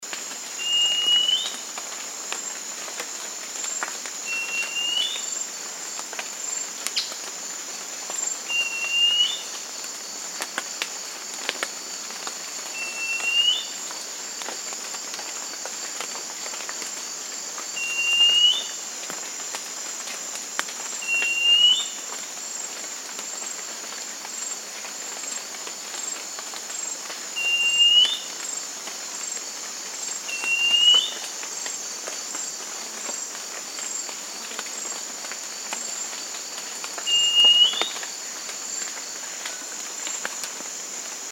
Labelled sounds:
White-masked Antbird (Pithys castaneus)
- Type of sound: song
- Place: Peru Tierra Blanca, Loreto, Peru
- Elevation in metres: 150
- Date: 2008-05-13 16:32